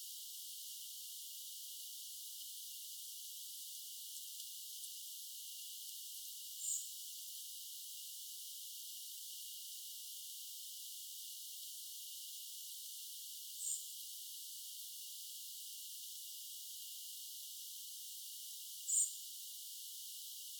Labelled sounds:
Common Blackbird (Turdus merula)
- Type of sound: call